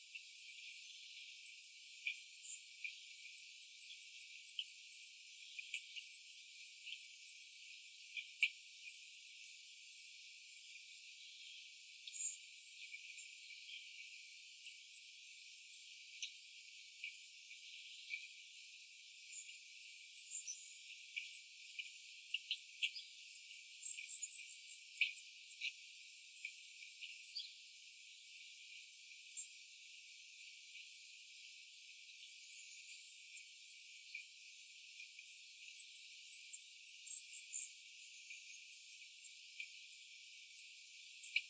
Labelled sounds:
Goldcrest (Regulus regulus)
- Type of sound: call